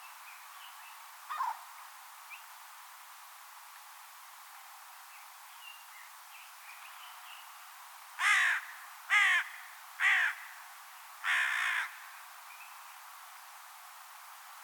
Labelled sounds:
Carrion Crow (Corvus corone)
- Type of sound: call